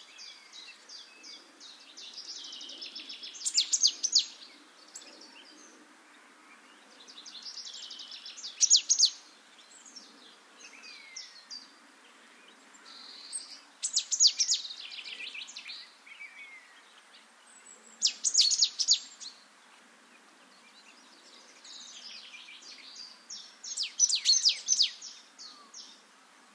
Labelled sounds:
Marsh Tit (Poecile palustris)
- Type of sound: call